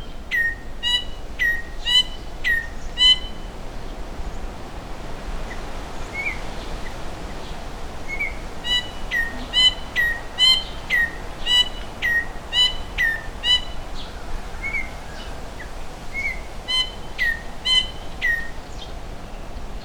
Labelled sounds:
Crested Drongo (Dicrurus forficatus)
- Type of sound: dawn song